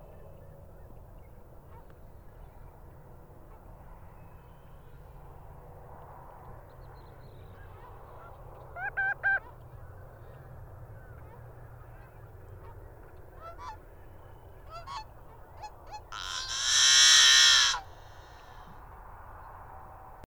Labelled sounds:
Yellow-headed Blackbird (Xanthocephalus xanthocephalus)
- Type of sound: song